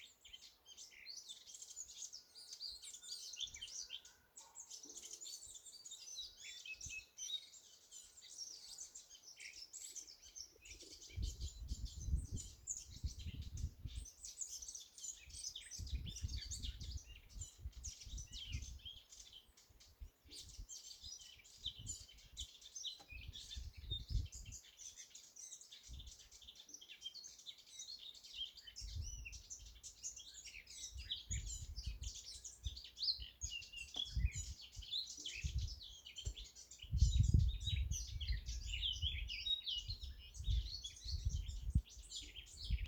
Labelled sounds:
Eurasian Blackcap (Sylvia atricapilla)
- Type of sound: song